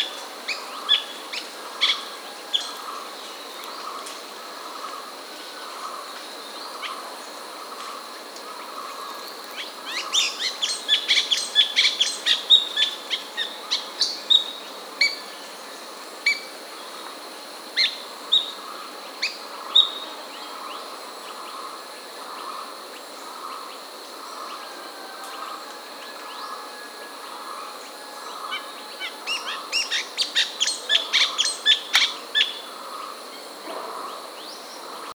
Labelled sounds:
Ashy Drongo (Dicrurus leucophaeus)
- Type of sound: call